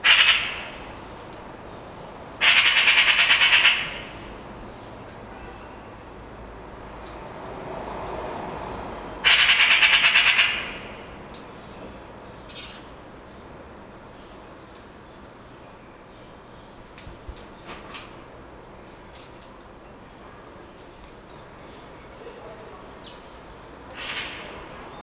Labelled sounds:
Eurasian Magpie (Pica pica)
- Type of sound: call